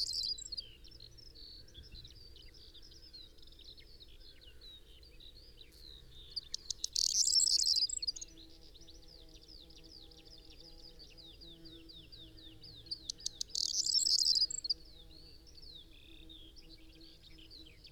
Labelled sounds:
Corn Bunting (Emberiza calandra)
- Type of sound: song